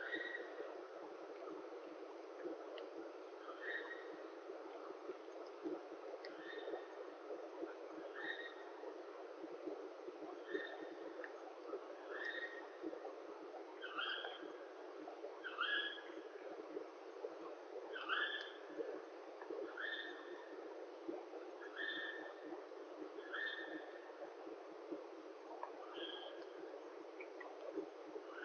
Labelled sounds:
Tawny Owl (Strix aluco)
- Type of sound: call